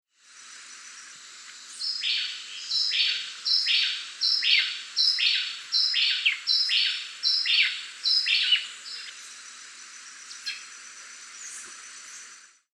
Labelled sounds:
Riverside Wren (Cantorchilus semibadius)
- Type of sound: song
- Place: Esquinas lodge, Piedras Blancas NP, Puntarenas, Costa Rica
- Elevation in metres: 100
- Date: 2010-03-21 15:00